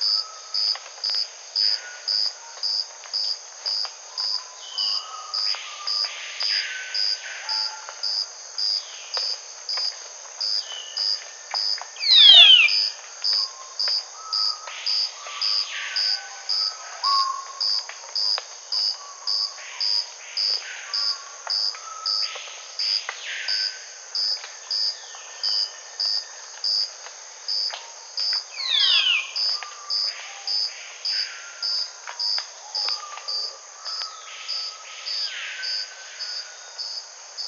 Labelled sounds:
Band-tailed Manakin (Pipra fasciicauda)